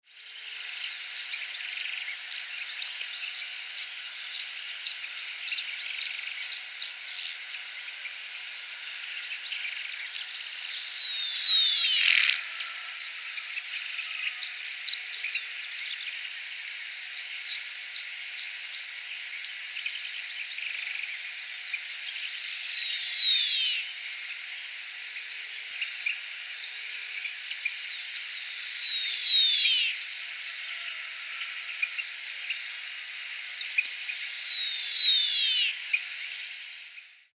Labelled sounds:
Yellowish Pipit (Anthus lutescens)
- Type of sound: song
- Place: Acambuco, Tartagal, Salta, Argentina
- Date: 2005-06-10